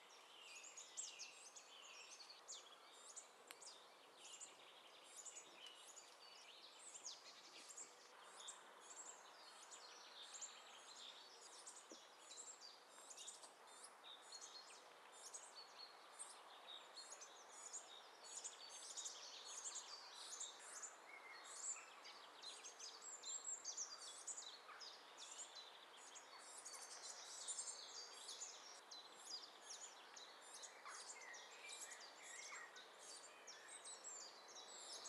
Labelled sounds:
Marsh Tit (Poecile palustris)
- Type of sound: begging call
- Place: Ermelo, Ermelo, Gelderland, Netherlands
- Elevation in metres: 10
- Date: 2016-06-09 05:45
- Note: Nearly constantly begging for food, about three chicks